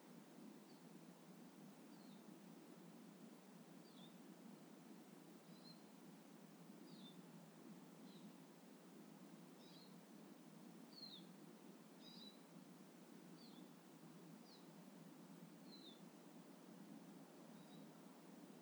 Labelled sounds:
Eurasian Siskin (Spinus spinus)
- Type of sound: flight call
- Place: Bobingen / Schwettinger -in Bayern, Germany
- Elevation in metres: 516
- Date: 2020-10-31